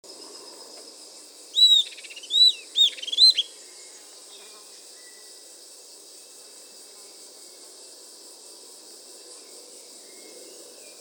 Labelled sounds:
Southern Antpipit (Corythopis delalandi)
- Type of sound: song
- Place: Parque Nacional Iguazú, Misiones, Argentina
- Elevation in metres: 190
- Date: 2002-11-20 08:39
- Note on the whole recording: Humid forest - in thick bamboo beside track - same bird as recorded in XC283150